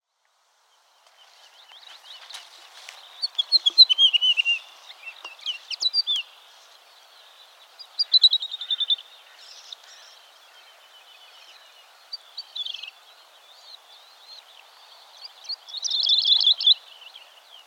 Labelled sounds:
Woodlark (Lullula arborea)
- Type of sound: song
- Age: adult
- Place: Ravlunda skjutfält, Skåne, Sweden
- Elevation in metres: 30
- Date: 2024-03-15 11:00
- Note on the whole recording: SNR 44db (ISO/ITU). Audacity: Highpass filter + normalizing